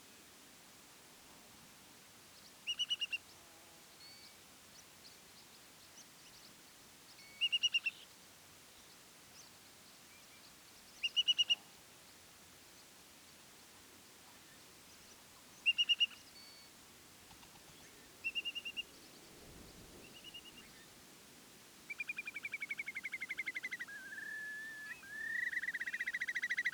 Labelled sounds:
Eurasian Whimbrel (Numenius phaeopus)